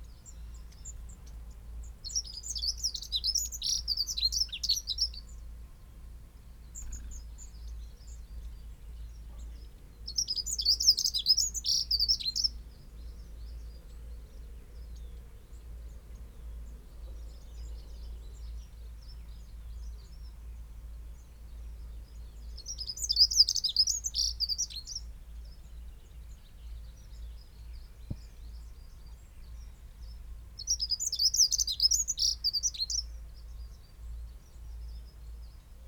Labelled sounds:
Dunnock (Prunella modularis)
- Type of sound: song